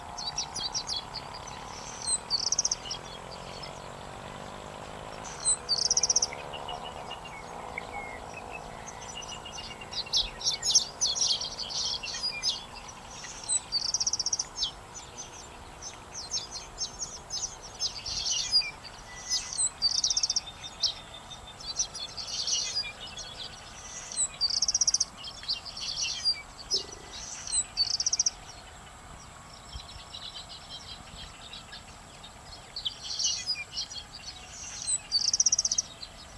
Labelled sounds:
Asian Golden Weaver (Ploceus hypoxanthus)
- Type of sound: call
- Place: Lat Krabang, Thailand
- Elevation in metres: 0
- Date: 2014-05-14 17:00